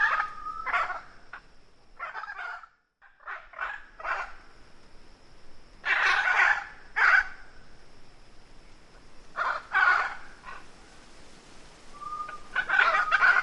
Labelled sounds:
Hyacinth Macaw (Anodorhynchus hyacinthinus)
- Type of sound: call